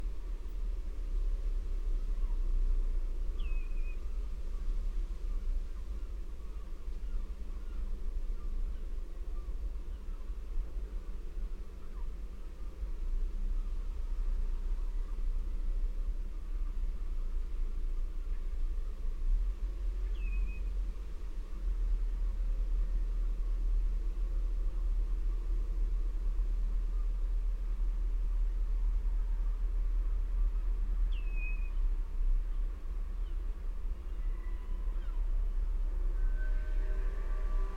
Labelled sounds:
Common Redshank (Tringa totanus)
- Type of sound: nocturnal flight call
- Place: Great Britain, North Yorkshire, England, United Kingdom
- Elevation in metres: 30
- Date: 2020-07-07 01:00